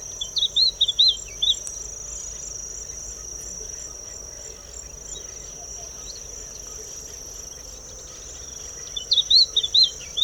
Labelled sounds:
Northern Crombec (Sylvietta brachyura)